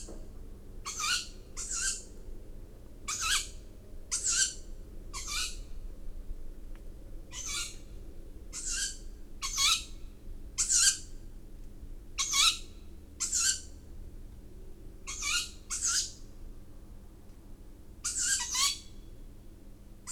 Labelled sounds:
Tawny Owl (Strix aluco)
- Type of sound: call